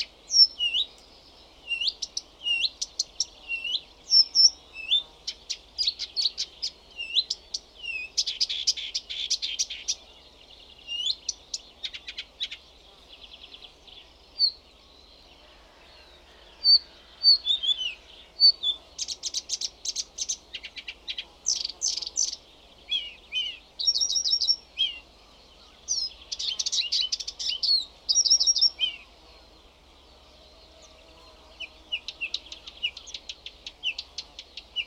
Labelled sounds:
Blyth's Reed Warbler (Acrocephalus dumetorum)
- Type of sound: song